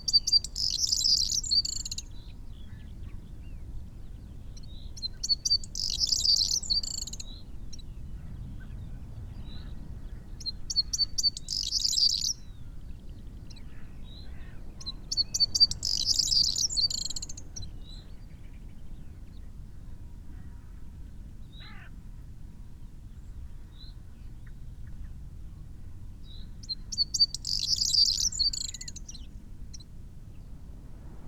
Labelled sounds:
Corn Bunting (Emberiza calandra)